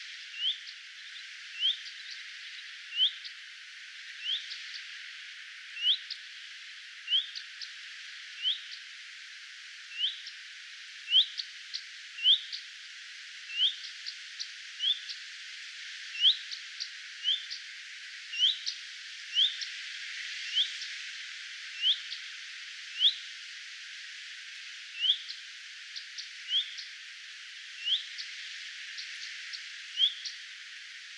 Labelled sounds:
Common Redstart (Phoenicurus phoenicurus)
- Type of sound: alarm call
- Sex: male
- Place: Målselv, Troms, Norway
- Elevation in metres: 480
- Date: 2006-06-01 05:30